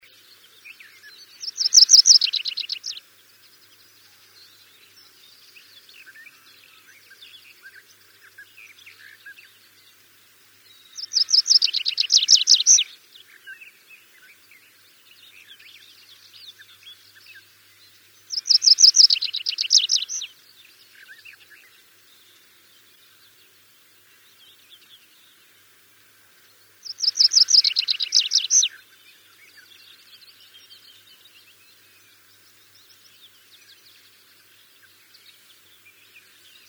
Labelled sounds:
Tree Pipit (Anthus trivialis)
- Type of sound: song
- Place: Potters Bar, Herts, United Kingdom
- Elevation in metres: 50
- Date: 1979-06-03
- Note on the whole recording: in flight at end of recording